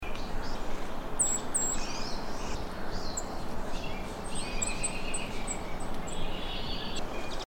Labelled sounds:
Brown Creeper (Certhia americana)
- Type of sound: call
- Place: Swan Lake, Victoria, Vancouver Island, BC, Canada
- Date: 2013-04-14 08:44
- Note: BRCR descending a trunk Recorded on a Marantz PMD661 recorder using a Sennheiser ME66 microphone